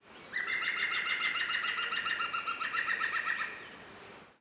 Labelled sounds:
Black Woodpecker (Dryocopus martius)
- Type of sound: alarm call
- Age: adult
- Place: Arrondissement de Villefranche-sur-Saône (near Cours), Rhône, Auvergne-Rhône-Alpes, France
- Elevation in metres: 650
- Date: 2022-03-07 08:00